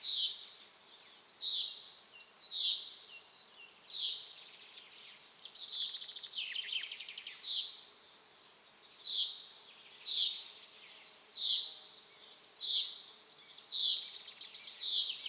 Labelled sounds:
Common Chaffinch (Fringilla coelebs)
- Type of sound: call